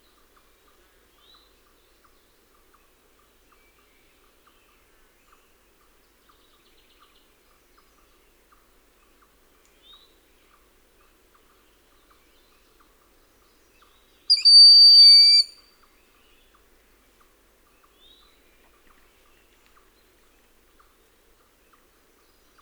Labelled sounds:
Broad-winged Hawk (Buteo platypterus)
- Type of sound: call